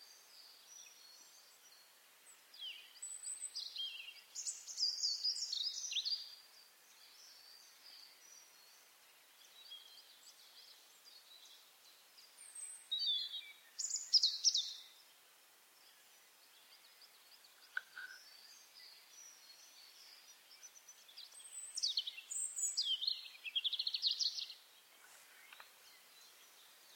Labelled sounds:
European Robin (Erithacus rubecula)
- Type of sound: song